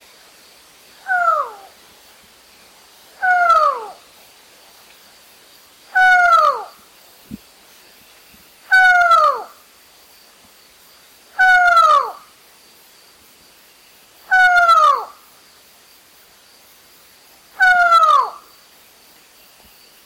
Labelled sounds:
Collared Forest Falcon (Micrastur semitorquatus)
- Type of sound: song
- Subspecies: naso
- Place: Finca Las Palmas, Danlí, Honduras
- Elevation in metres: 900
- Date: 2014-08-14 08:30